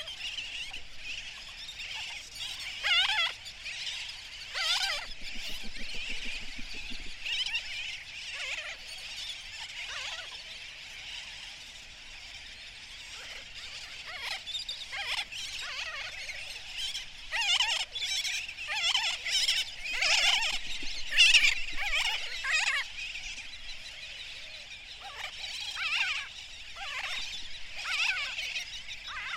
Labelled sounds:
Sooty Tern (Onychoprion fuscatus)
- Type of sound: call